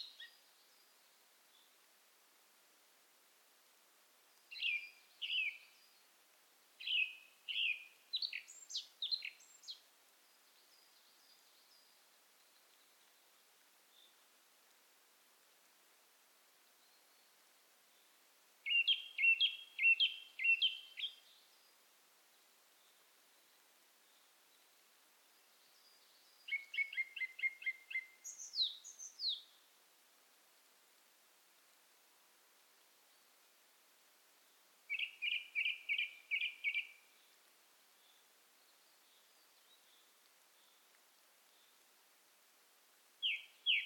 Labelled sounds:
Song Thrush (Turdus philomelos)
- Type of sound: song